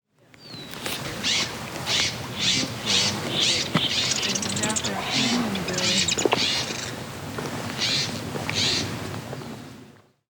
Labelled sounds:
California Scrub Jay (Aphelocoma californica)
- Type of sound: call
- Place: Diamond Valley Road, Alpine County, California, United States
- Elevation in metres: 1600
- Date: 2022-09-08 9:58